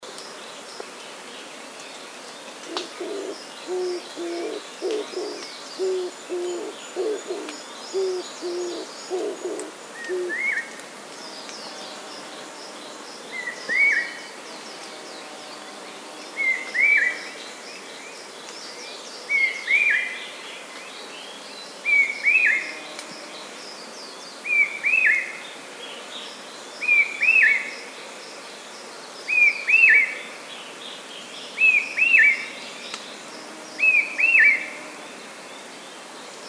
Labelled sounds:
Large Hawk-Cuckoo (Hierococcyx sparverioides)
- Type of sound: song
- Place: Dongzhai Nature Reserve (disused road through forest), Henan Province, China
- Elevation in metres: 280
- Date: 2014-06-17 07:04